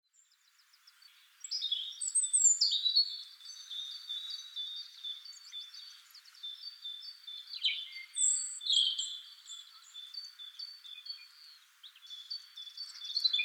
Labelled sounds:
European Robin (Erithacus rubecula)
- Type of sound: song
- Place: De Kieviet, Wassenaar, ZH, Netherlands
- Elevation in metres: 1
- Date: 2014-04-01 10:18